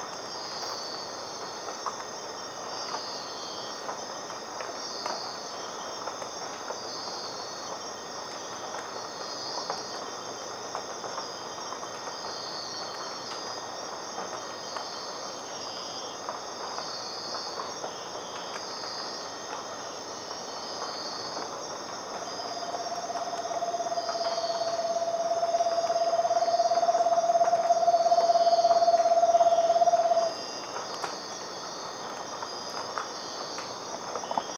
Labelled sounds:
Vermiculated Screech Owl (Megascops vermiculatus)
- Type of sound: song